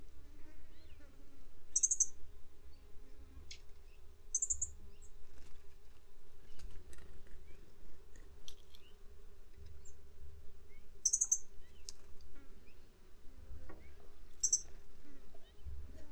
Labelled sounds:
Asian Brown Flycatcher (Muscicapa dauurica)
- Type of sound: call
- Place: Lamaiin Hiid, Saikhan-Ovoo, Dundgovi, Mongolia
- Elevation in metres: 1300
- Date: 2023-05-27 10:02